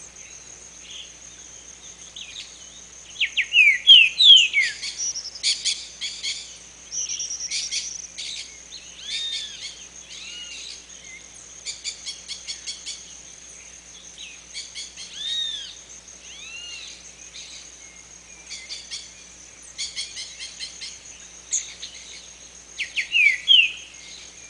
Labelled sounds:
Green-winged Saltator (Saltator similis)
- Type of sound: song